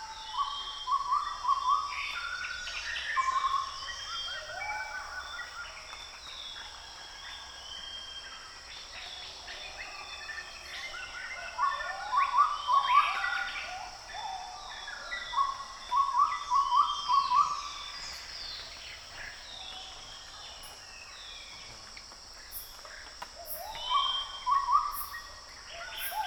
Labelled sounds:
Chestnut-rumped Babbler (Stachyris maculata)
- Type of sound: song